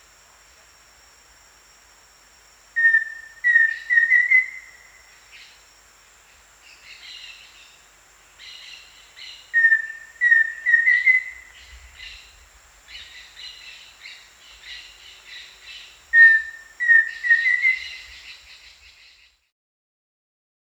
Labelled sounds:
Pheasant Cuckoo (Dromococcyx phasianellus)
- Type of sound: song